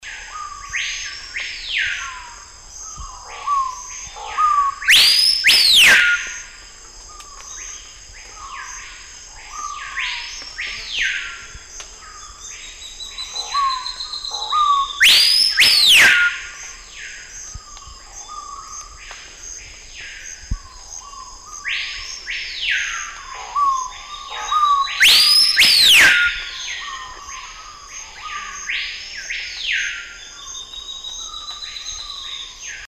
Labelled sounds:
Screaming Piha (Lipaugus vociferans)
- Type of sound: song
- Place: Trairão, Para, Brazil
- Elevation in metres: 110
- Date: 2012-10-03 07:00